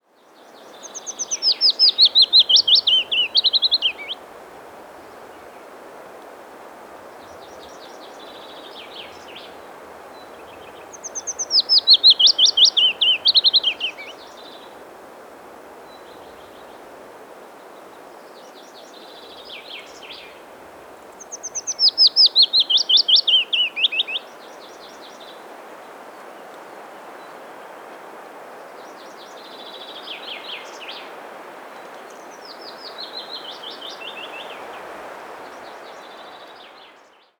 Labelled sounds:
Willow Warbler (Phylloscopus trochilus)
- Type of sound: song
- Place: Säippäsuo, Utajärvi, Pohjois-Pohjanmaa, Finland
- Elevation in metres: 130
- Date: 2022-05-25 08:05